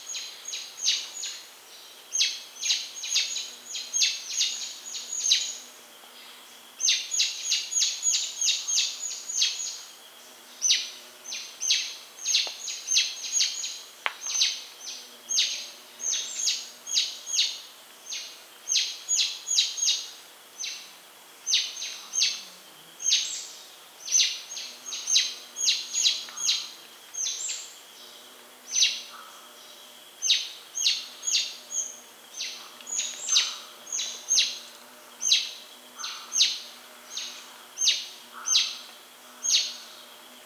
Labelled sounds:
Mountain Bulbul (Ixos mcclellandii)
- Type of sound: call